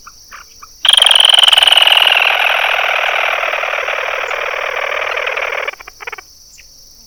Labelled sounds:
Grey-breasted Crake (Laterallus exilis)
- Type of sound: song
- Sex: female, male
- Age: adult
- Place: Botucatu, São Paulo, Brazil
- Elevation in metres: 550
- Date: 2020-06-02 17:00